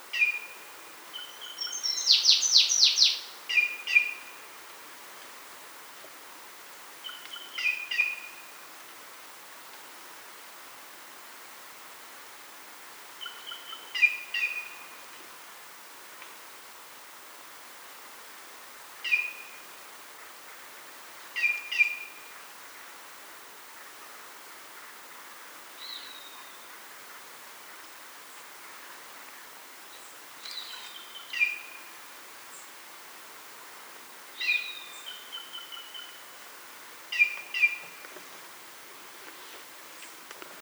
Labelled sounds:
White-naped Jay (Cyanocorax cyanopogon)
- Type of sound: call